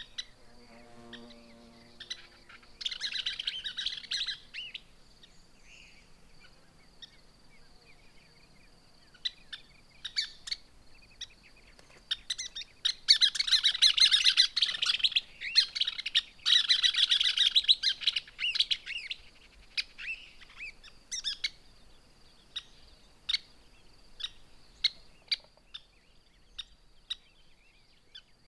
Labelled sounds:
Western Kingbird (Tyrannus verticalis)
- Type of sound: call